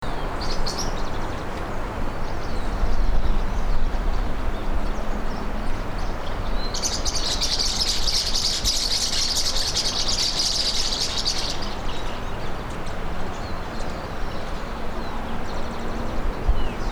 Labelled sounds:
Pacific Parrotlet (Forpus coelestis)
- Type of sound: song
- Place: San Antonio (near Quito), Distrito Metropolitano de Quito, Pichincha, Ecuador
- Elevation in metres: 2400
- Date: 2021-02-04 18:02